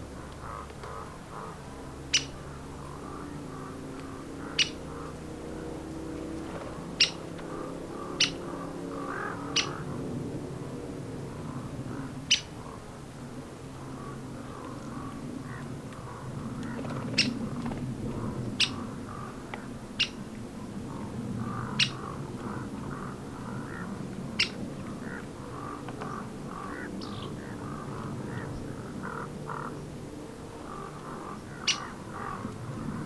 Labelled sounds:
Ladder-backed Woodpecker (Dryobates scalaris)